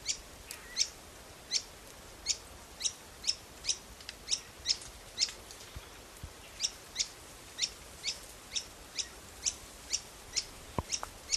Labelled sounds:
Necklaced Spinetail (Synallaxis stictothorax)
- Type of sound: call